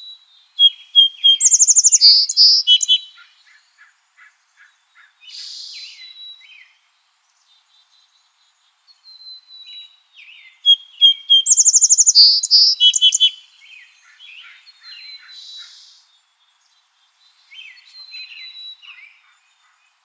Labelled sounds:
Song Sparrow (Melospiza melodia)
- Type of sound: song